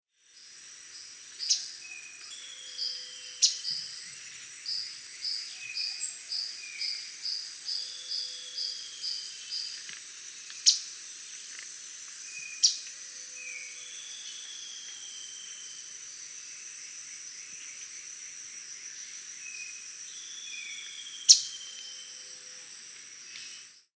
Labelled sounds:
Chestnut-sided Warbler (Setophaga pensylvanica)
- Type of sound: call
- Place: Esquinas lodge, Piedras Blancas NP, Puntarenas, Costa Rica
- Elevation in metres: 100
- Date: 2010-03-21 09:30
- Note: (Background: Chestnut-backed Antbird, Long-billed Gnatwren)